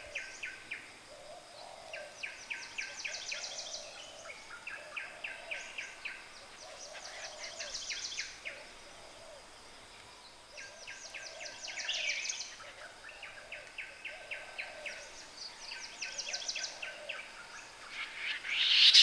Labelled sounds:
Chestnut-capped Babbler (Timalia pileata)
- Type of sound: call